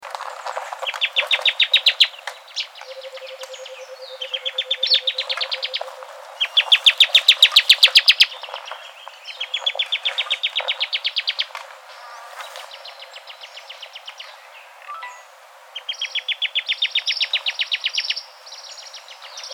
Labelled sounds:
Pacific Antwren (Myrmotherula pacifica)
- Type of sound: song
- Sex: female
- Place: Pichincha, Ecuador
- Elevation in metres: 170
- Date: 2014-07-02 10:30